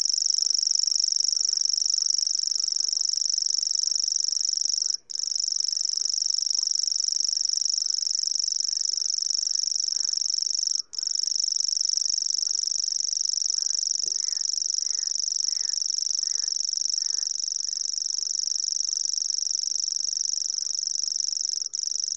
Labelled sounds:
Common Grasshopper Warbler (Locustella naevia)
- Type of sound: song